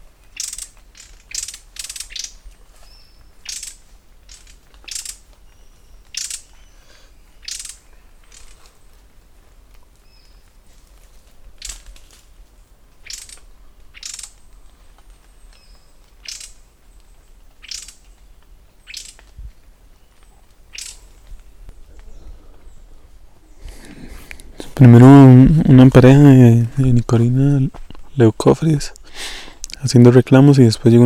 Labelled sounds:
Grey-breasted Wood Wren (Henicorhina leucophrys)